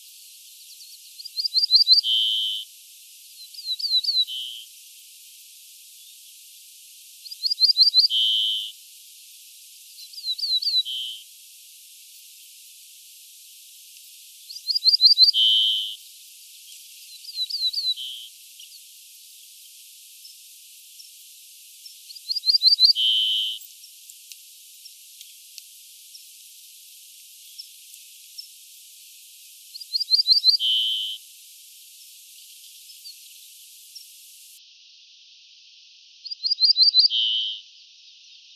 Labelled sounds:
Ortolan Bunting (Emberiza hortulana)
- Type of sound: song
- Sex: male
- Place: Frontera del Portalet, Huesca, Aragon, Spain
- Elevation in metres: 2200
- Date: 2014-06-22 11:30